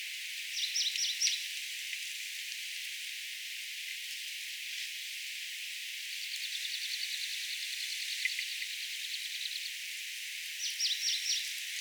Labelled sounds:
Dusky Warbler (Phylloscopus fuscatus)
- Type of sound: song
- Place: Baikal Ringing Station, Tankhoy, Irkutsk, Russian Federation
- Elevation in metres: 440
- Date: 2018-06-06 08:45